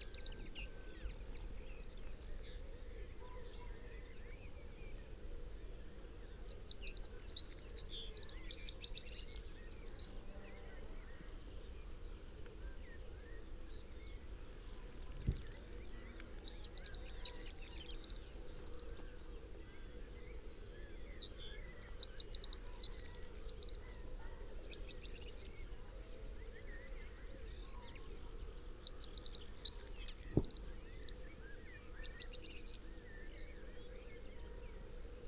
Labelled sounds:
Corn Bunting (Emberiza calandra)